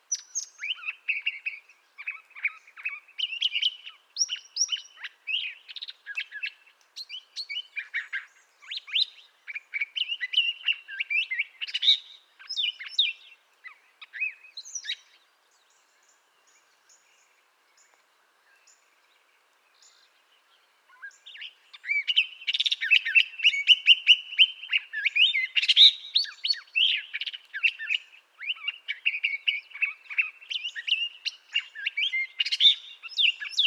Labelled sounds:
Curve-billed Thrasher (Toxostoma curvirostre)